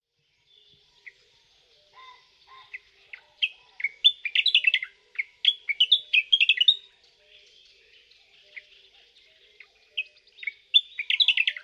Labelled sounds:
Gray's Grasshopper Warbler (Helopsaltes fasciolatus)
- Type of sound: song
- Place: Muraviovka Park, Russian Federation
- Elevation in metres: 120
- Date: 2016-06-06 04:50